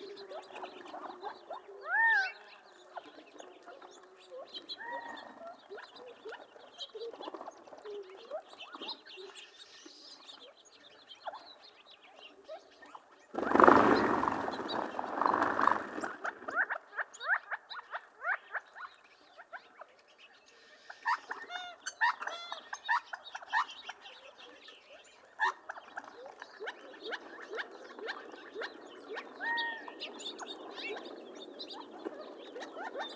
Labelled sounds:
Gambel's Quail (Callipepla gambelii)